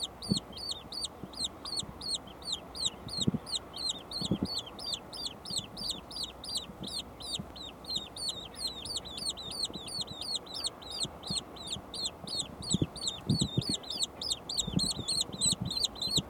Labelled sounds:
European Storm Petrel (Hydrobates pelagicus)